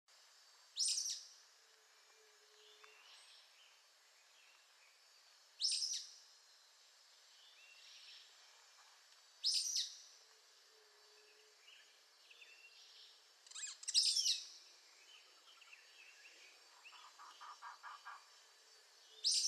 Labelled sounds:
Sulphur-bellied Flycatcher (Myiodynastes luteiventris)
- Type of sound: call
- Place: Arroyo La Aduana, Álamos, Sonora, Mexico
- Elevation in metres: 500
- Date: 2018-07-23 09:25
- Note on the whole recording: interval shortened at 1:45 and 3:15; may or may not be the same bird